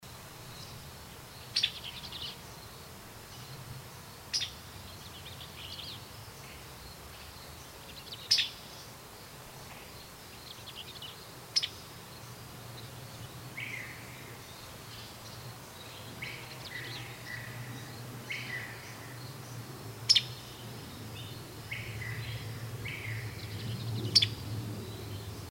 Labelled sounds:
Summer Tanager (Piranga rubra)
- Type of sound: call
- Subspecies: cooperi
- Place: Sunflower, Beeline Highway, Maricopa County, Arizona, United States
- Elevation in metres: 1100
- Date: 2014-07-04 06:21